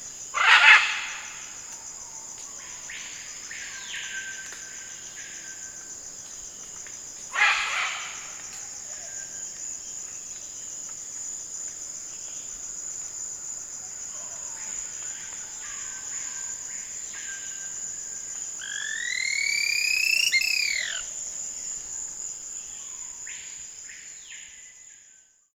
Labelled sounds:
White-crested Spadebill (Platyrinchus platyrhynchos)